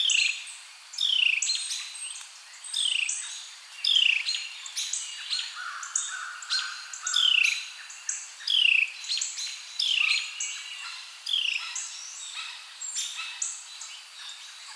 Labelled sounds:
Carolina Wren (Thryothorus ludovicianus)
- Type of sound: song
- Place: Hendrix Habitat - Fairview, Williamson County, Tennessee, United States
- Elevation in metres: 260
- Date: 2020-05-25 05:30